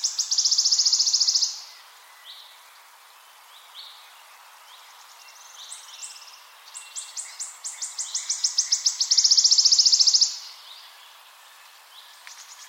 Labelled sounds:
Wood Warbler (Phylloscopus sibilatrix)
- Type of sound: song